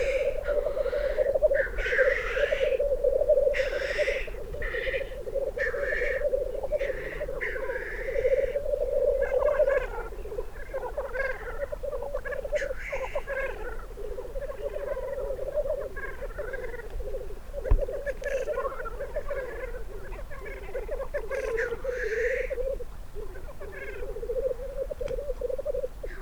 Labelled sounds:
Black Grouse (Lyrurus tetrix)